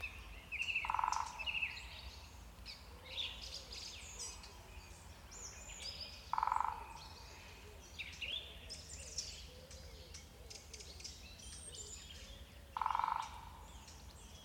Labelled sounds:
Great Spotted Woodpecker (Dendrocopos major)
- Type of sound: drumming, song
- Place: Saint-Savinien, Charente-Maritime, Nouvelle-Aquitaine, France
- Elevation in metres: 10
- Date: 2021-01-17